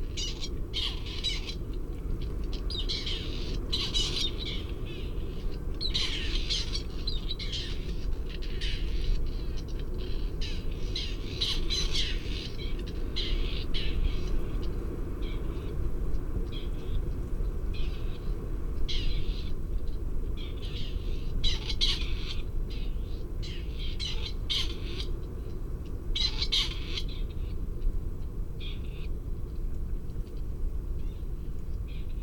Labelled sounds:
Grey Partridge (Perdix perdix)
- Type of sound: call